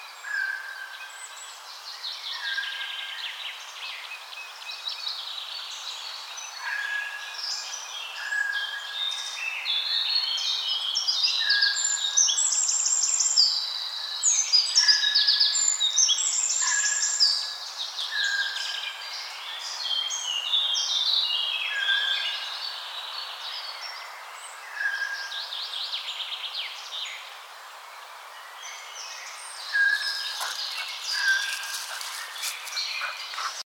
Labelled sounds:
Eurasian Jay (Garrulus glandarius)
- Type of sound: imitation